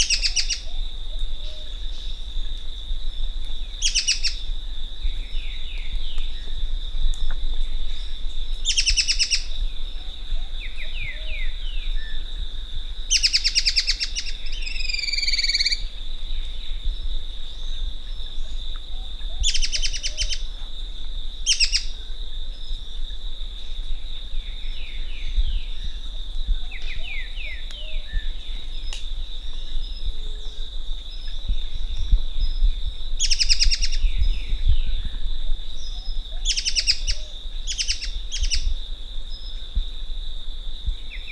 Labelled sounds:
White-throated Spadebill (Platyrinchus mystaceus)
- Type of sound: call
- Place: Bandeira, Minas Gerais, Brazil
- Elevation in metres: 400
- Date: 2016-09-19 05:30